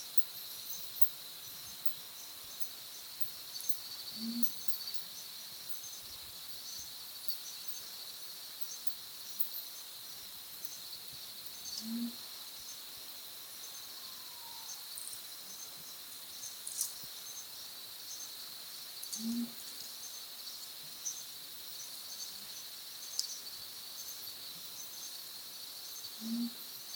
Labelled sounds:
Pel's Fishing Owl (Scotopelia peli)
- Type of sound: song
- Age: adult
- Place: Campement du Lion, Tambacounda, Senegal
- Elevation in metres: 20
- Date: 2020-02-26 06:17
- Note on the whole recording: Recording very distante song, noise reduction applied to the recording in post processing, saved original file. Id to be confirmed Editing: High-pass filter, some amplification, some noise reduction. Recorder: Olympus LS-12